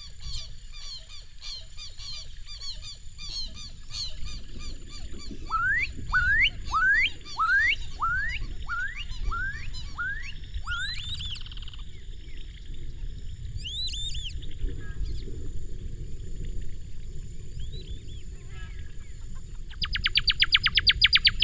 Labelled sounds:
Black-capped Donacobius (Donacobius atricapilla)